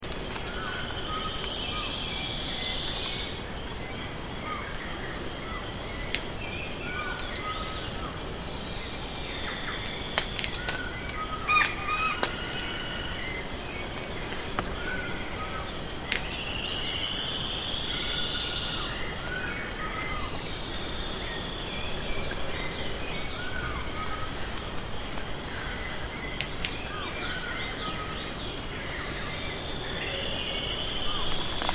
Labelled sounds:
Large-headed Flatbill (Ramphotrigon megacephalum)
- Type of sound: song
- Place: Paragominas, PA, Brazil, Bacia 245
- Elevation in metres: 245
- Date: 2010-10-30 05:40